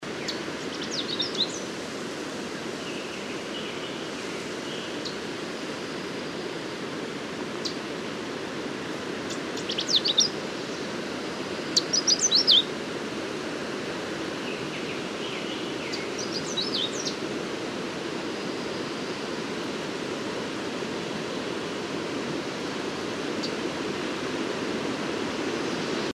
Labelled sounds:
Canada Warbler (Cardellina canadensis)
- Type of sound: song
- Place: New York: Arnot Forest--Irish Hill, 2.6 km E Cayuta, United States
- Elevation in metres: 600
- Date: 2019-06-13 08:00
- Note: Bird calling from inside a thicket. Recording from the path